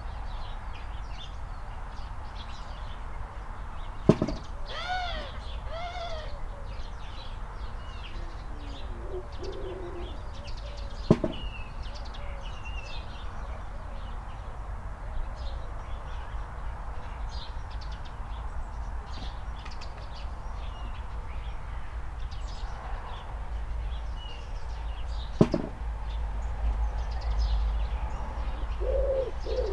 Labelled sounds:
Common Wood Pigeon (Columba palumbus)
- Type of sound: call